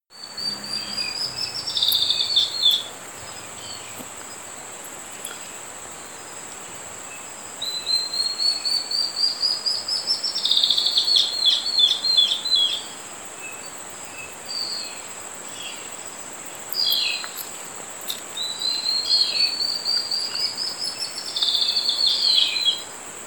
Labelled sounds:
Ocellated Antbird (Phaenostictus mcleannani)
- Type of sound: song
- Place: Buenaventura, Valle del Cauca, Colombia
- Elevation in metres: 100
- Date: 2017-11-30 11:37